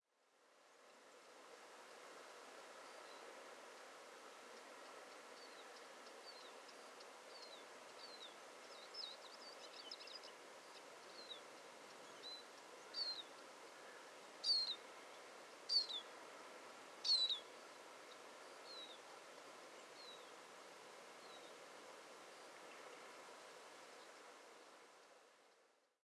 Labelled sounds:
Eurasian Siskin (Spinus spinus)
- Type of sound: call, flight call
- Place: Landsort, Nynäshamn Municipality, Stockholms län, Sweden
- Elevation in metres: 10
- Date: 2022-09-18 07:30
- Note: Flight calls from migrating birds